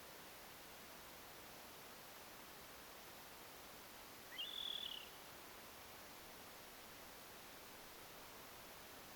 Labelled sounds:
Water Rail (Rallus aquaticus)
- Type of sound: flight call, nocturnal flight call
- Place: Tjele, Viborg Municipality, Central Denmark Region, Denmark
- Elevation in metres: 10
- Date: 2021-11-05 01:30